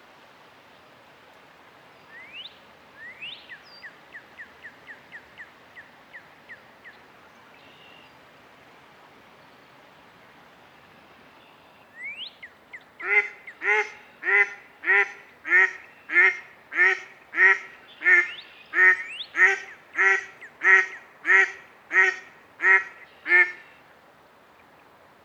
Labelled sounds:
Mallard (Anas platyrhynchos)
- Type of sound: call